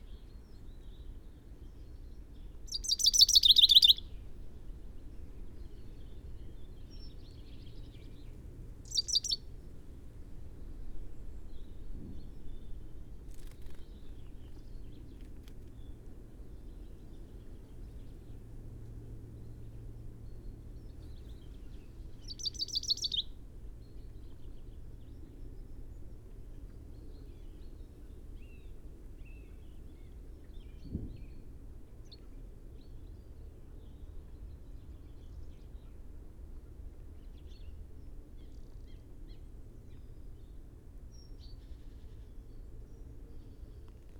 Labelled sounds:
Common Chaffinch (Fringilla coelebs)
- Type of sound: song
- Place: Ryedale District (near West Lutton), North Yorkshire, England, United Kingdom
- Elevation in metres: 100
- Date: 2016-02-10 08:31